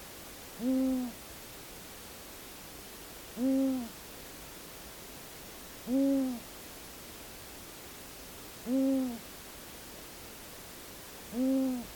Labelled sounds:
Long-eared Owl (Asio otus)